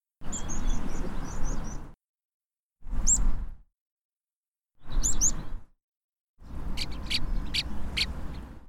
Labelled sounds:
Meadow Pipit (Anthus pratensis)
- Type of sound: call
- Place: Ireland (near Whitehead), Mid and East Antrim, Northern Ireland, United Kingdom
- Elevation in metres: 0
- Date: 2020-12-12 10:30